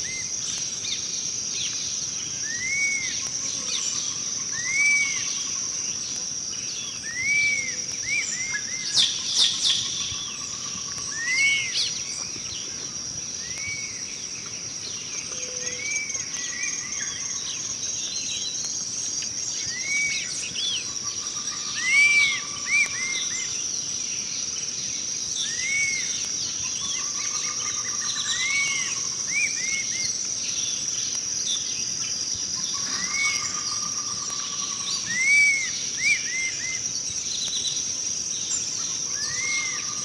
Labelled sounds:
Ochraceous Attila (Attila torridus)
- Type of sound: song